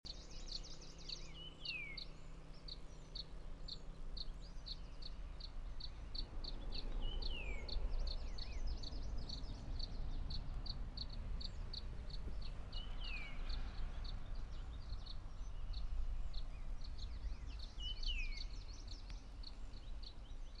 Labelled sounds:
Buff-throated Warbler (Phylloscopus subaffinis)
- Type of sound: call
- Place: Yaan Shi, Sichuan Sheng, China
- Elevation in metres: 1100
- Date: 2016-06-07 15:00
- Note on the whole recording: Bird carrying food to an unseen nest